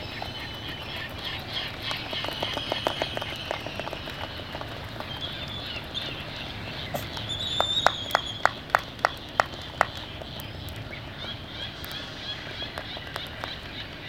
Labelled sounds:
Laysan Albatross (Phoebastria immutabilis)